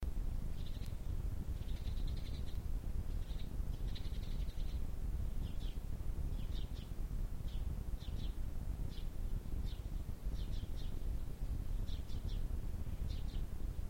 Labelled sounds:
House Sparrow (Passer domesticus)
- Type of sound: call
- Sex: female, male
- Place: Moroni, Moroni, Ngazidja, Comoros
- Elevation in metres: 20
- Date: 2014-09-30 12:30
- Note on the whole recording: Very common throughout urban areas of Grand Comoro